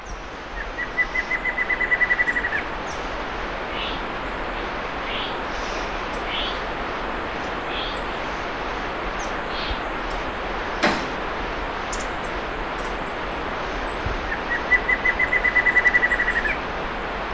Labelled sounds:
Chestnut-backed Antshrike (Thamnophilus palliatus)
- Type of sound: song
- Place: Manu Andean Slope, Cuzco, Peru
- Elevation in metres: 1000
- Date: 1995-06-27 10:00
- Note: ID certainty 100%. (Archiv. tape 30 side B track 8 seq. A)